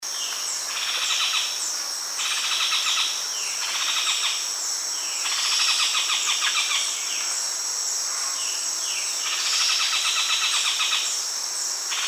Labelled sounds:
Yellow-tufted Woodpecker (Melanerpes cruentatus)
- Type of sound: song
- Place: Serrania de la Macarena. Caño Cristales, Colombia
- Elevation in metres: 255
- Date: 2011-08-11 09:36